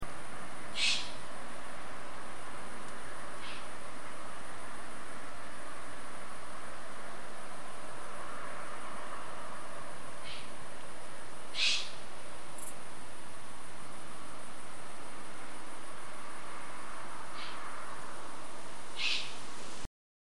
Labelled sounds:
Eurasian Eagle-Owl (Bubo bubo)
- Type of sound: begging call
- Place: Flüh, Dorneck, Solothurn, Switzerland
- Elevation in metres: 420
- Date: 2017-07-01 23:00